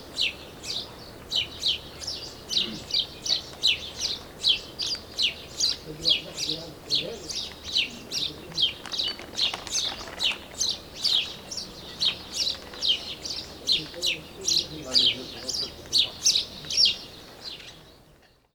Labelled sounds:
Spanish Sparrow (Passer hispaniolensis)
- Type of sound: song